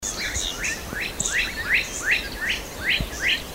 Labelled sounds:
Stone Partridge (Ptilopachus petrosus)
- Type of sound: song
- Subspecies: petrosus
- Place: Mole National Park, Ghana
- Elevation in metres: 200
- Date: 2010-03-08